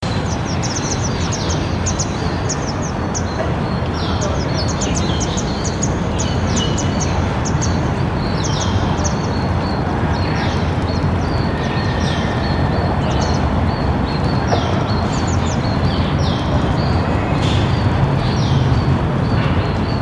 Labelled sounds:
Grey Wagtail (Motacilla cinerea)
- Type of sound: call
- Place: Block 411 HDB Sembawang (near Singapore), Singapore
- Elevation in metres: 30
- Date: 2017-10-17 18:46